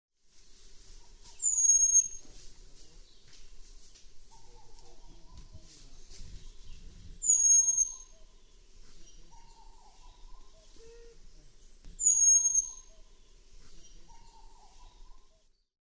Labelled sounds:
Madagascar Magpie-Robin (Copsychus albospecularis)
- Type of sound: call
- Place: Ranomafana National Park, Fianarantsoa, Madagascar
- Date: 2012-10-20 10:00